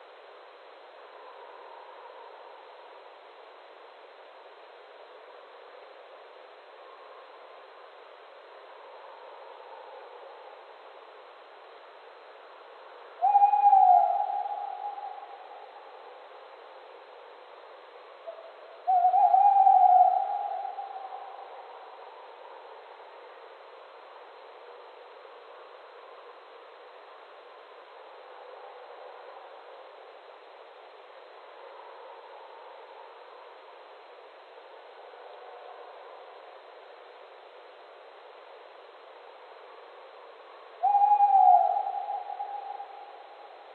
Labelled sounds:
Tawny Owl (Strix aluco)
- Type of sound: song